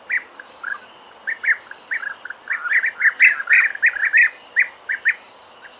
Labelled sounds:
European Bee-eater (Merops apiaster)
- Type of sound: call, flight call
- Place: City of Matlosana (near Klerksdorp), Southern DC, North West, South Africa
- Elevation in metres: 1300
- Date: 2021-01-03 16:00